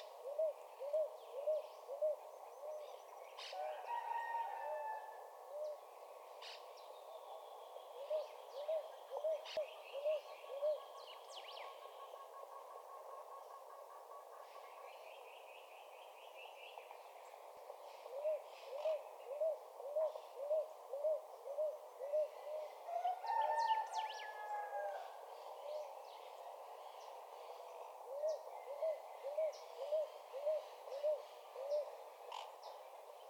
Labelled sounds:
Picui Ground Dove (Columbina picui)
- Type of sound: song